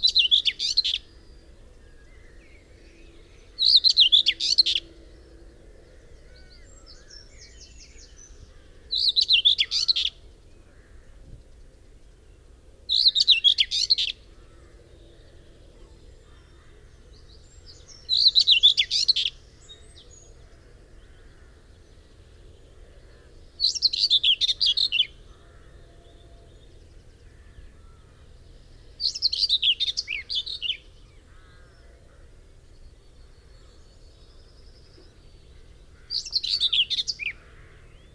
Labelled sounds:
Common Whitethroat (Curruca communis)
- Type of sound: song